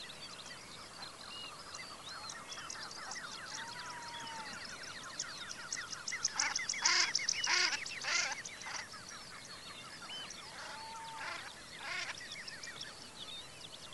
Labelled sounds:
Common Shelduck (Tadorna tadorna)
- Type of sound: nocturnal flight call
- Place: Coddstown, Wexford, County Wexford, Ireland
- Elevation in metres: 0
- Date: 2022-05-07 02:00